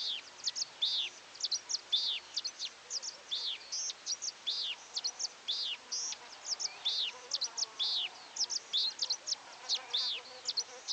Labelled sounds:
Fawn-colored Lark (Calendulauda africanoides)
- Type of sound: song